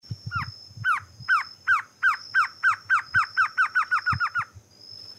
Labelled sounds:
Glossy Antshrike (Sakesphorus luctuosus)
- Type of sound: song
- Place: Rio Araguaia, Santana do Araguaia, Pará, Brazil
- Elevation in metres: 170
- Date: 2022-05-27 07:00